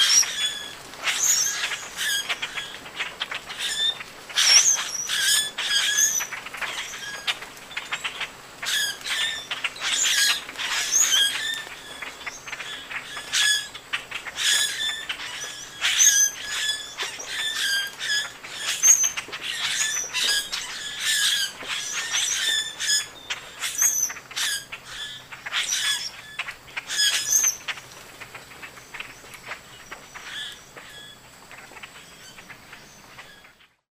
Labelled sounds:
Common Grackle (Quiscalus quiscula)